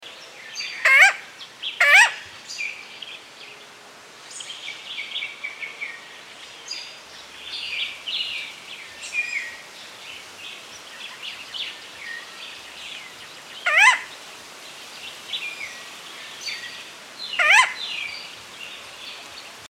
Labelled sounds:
Cuban Green Woodpecker (Xiphidiopicus percussus)
- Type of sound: call
- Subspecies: percussus
- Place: La Guira NP, Pinar del Río, Cuba
- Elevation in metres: 280
- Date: 2015-04-09